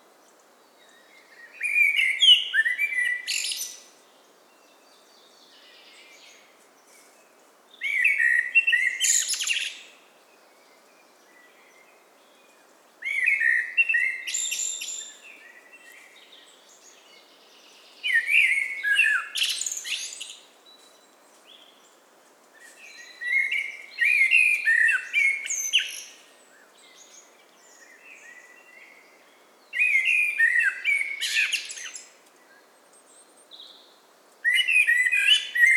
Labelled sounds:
Common Blackbird (Turdus merula)
- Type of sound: song